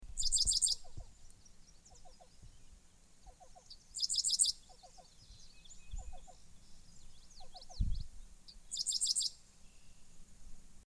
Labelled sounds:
Black-billed Cuckoo (Coccyzus erythropthalmus)
- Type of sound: song
- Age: adult
- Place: Wiser (near Gardner), Cass County, North Dakota, United States
- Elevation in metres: 260
- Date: 2020-06-30 15:00
- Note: A rather close dickcissel is singing but the softer song of the cuckoo can be heard as well